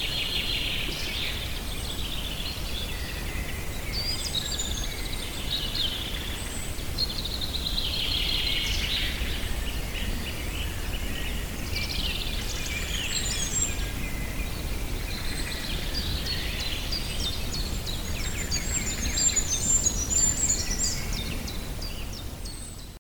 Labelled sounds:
Goldcrest (Regulus regulus)
- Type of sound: song